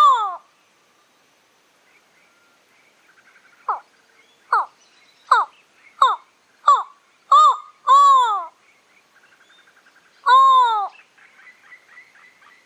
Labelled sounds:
Collared Forest Falcon (Micrastur semitorquatus)
- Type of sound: song